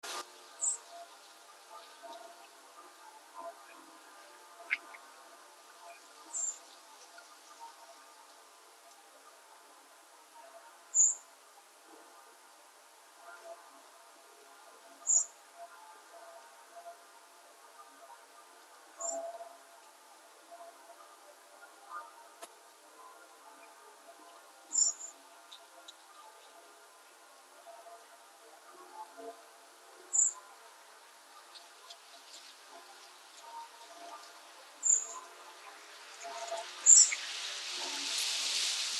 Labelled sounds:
Common Blackbird (Turdus merula)
- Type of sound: call
- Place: Augsburg, Vogelmauer 13, Germany
- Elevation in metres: 480
- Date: 2018-01-01 09:00
- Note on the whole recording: "high pitched calls" -- at my balcony -....birds in gardens of neighbors ... city habitat - sound was trapped for 2 1/2 hours -- [NO!! BIRD SEEN!] -{new years day!}